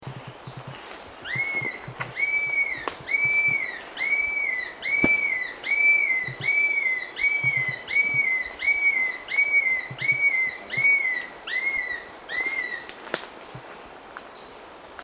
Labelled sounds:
Rufous Mourner (Rhytipterna holerythra)
- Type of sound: call
- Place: Puntarenas, Costa Rica
- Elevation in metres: 260
- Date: 2019-07-26 06:30